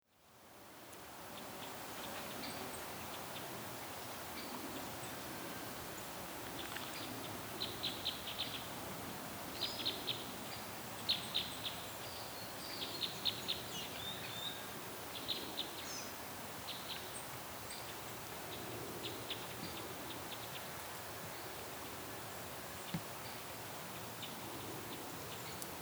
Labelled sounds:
Red Crossbill (Loxia curvirostra)
- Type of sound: call, flight call, song
- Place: Naturpark Stromberg-Heuchelberg, Baden-Württemberg, Germany
- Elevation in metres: 380
- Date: 2015-08-15
- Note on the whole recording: Type D. At least 21 Crossbills, probably more. Prior to recording silently foraging in Fir tree. Recording: Crossbills start calling while perched or in short flight to other trees nearby. Evening in mixed forest